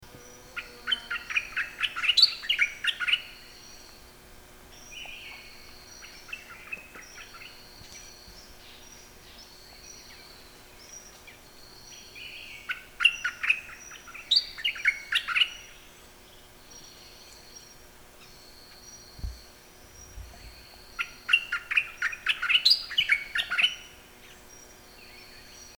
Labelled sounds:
Stripe-throated Bulbul (Pycnonotus finlaysoni)
- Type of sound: song
- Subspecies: eous
- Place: Prey Srorng Community Forest, Oddar Meanchey Province, Cambodia
- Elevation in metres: 60
- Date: 2010-11-17 08:30